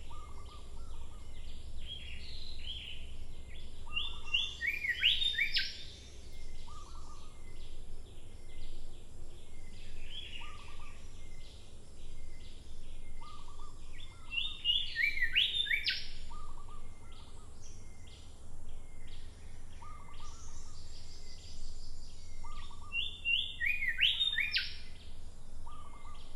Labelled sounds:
Mangrove Whistler (Pachycephala cinerea)
- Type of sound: song